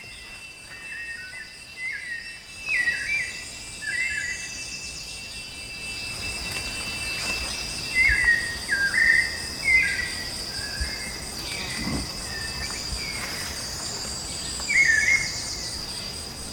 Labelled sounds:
White-necked Thrush (Turdus albicollis)
- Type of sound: song
- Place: PP Urugua-i, Misiones, Argentina
- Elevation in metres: 320
- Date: 2018-12-01 10:00